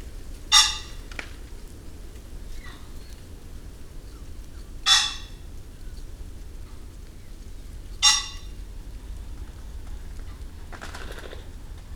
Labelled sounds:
Common Pheasant (Phasianus colchicus)
- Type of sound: call